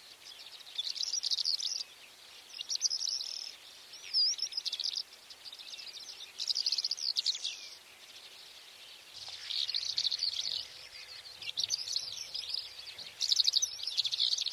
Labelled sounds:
Mediterranean Short-toed Lark (Alaudala rufescens)
- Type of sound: song